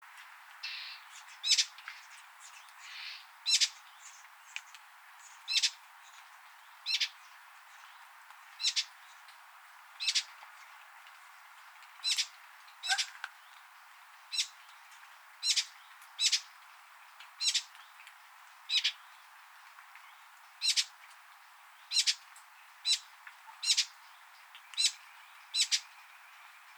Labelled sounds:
Common Whitethroat (Curruca communis)
- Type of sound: call
- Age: juvenile
- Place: Mława (near Mlawa), Mława County, Masovian Voivodeship, Poland
- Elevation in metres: 140
- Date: 2013-08-09 07:30
- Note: Habitat: garden. Bird outside the nest, fed by their parents. Recording filtered